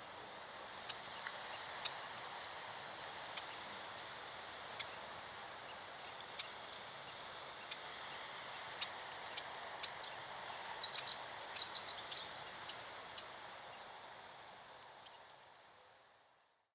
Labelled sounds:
Moustached Warbler (Acrocephalus melanopogon)
- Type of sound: call